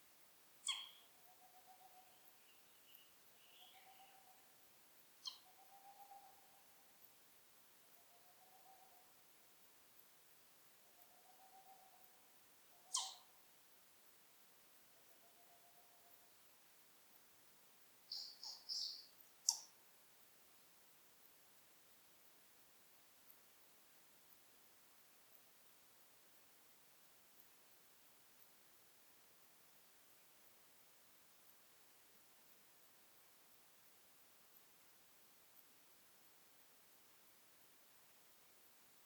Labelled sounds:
Boreal Owl (Aegolius funereus)
- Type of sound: flight call, "sneezing"
- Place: Nanchez, Jura, Bourgogne-Franche-Comté, France
- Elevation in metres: 1000
- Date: 2021-03-26 23:00